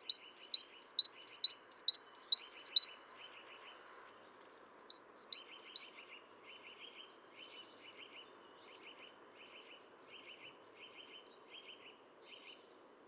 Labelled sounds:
Great Tit (Parus major)
- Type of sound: song